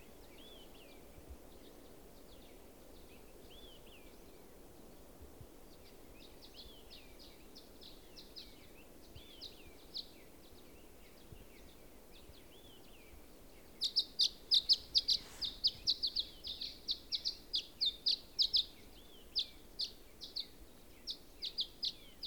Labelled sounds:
Violet-green Swallow (Tachycineta thalassina)